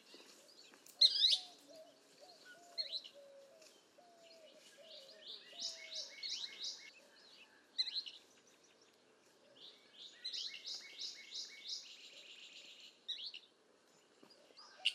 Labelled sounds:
Thick-billed Kingbird (Tyrannus crassirostris)
- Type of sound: call